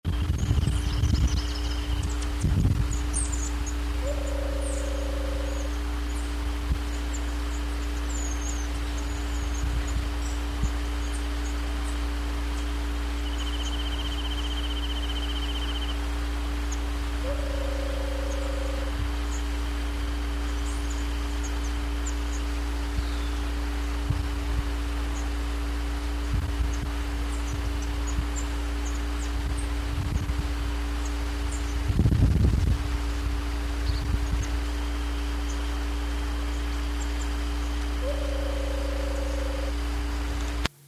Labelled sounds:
Red-headed Barbet (Eubucco bourcierii)
- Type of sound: song
- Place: RNA Arrierito Antioqueño, Anorí, Antioquia, Colombia
- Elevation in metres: 1600
- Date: 2007-06-10